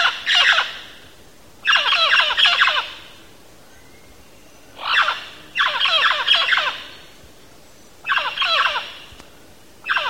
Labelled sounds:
Southern Mealy Amazon (Amazona farinosa)
- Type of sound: call